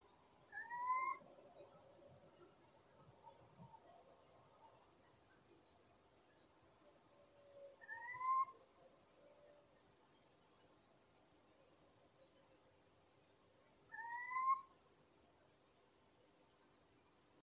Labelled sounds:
Little Owl (Athene noctua)
- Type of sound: song
- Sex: male
- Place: Kupina, Općina Oprisavci, Brodsko-posavska županija, Croatia
- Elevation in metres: 80
- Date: 2020-11-21 00:30